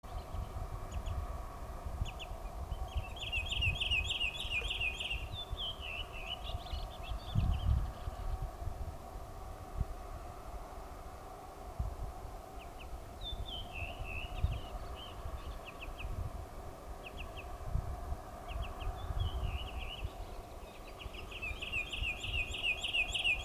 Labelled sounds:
Wood Sandpiper (Tringa glareola)
- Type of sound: song
- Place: Purovsky District, Yamalo-Nenets Autonomous Okrug, Russian Federation
- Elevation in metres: 120
- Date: 2018-06-09 22:00